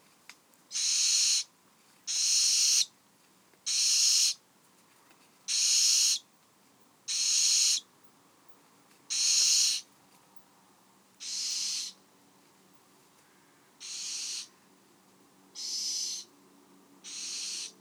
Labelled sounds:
Little Owl (Athene noctua)
- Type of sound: begging call